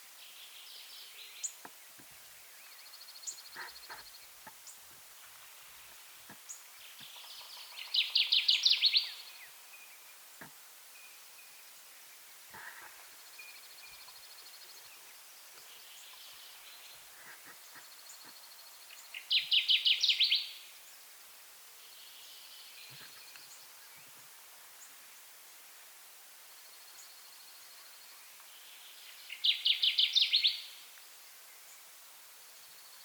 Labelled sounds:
Kirtland's Warbler (Setophaga kirtlandii)
- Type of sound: song